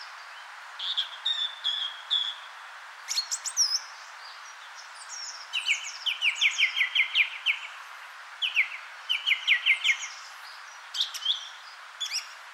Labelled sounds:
Song Thrush (Turdus philomelos)
- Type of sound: song